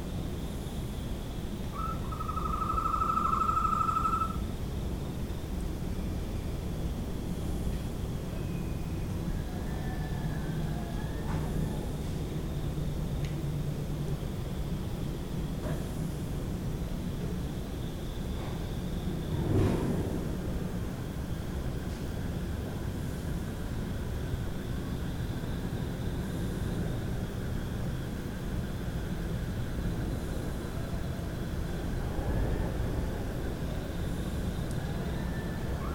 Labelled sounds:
Asian Barred Owlet (Glaucidium cuculoides)
- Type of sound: song